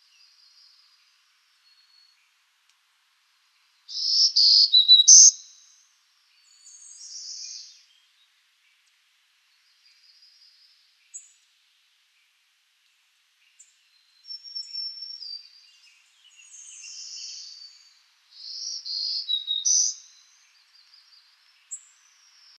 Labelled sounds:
Black-throated Green Warbler (Setophaga virens)
- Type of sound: song